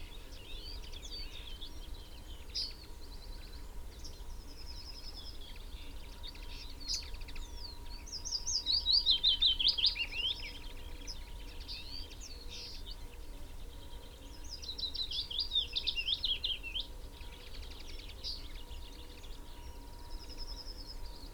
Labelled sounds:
Willow Warbler (Phylloscopus trochilus)
- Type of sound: song